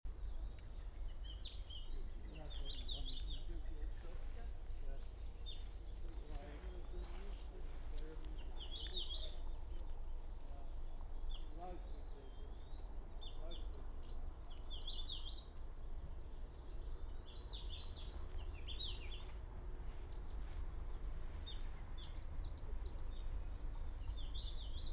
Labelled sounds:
Bianchi's Warbler (Phylloscopus valentini)
- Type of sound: song
- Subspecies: valentini
- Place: near summit, Emei Shan, Sichuan, China
- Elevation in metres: 2400
- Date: 2016-06-10 12:30